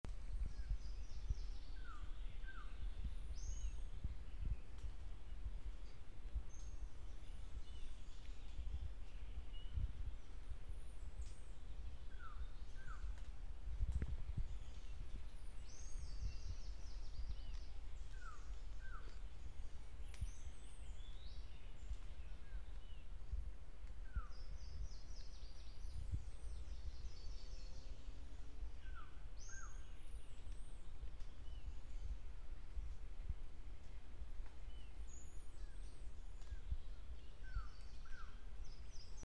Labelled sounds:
Collared Trogon (Trogon collaris)
- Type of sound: song
- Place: Bosque de los Niños, Grecia, Costa Rica
- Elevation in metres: 1700
- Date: 2009-04-14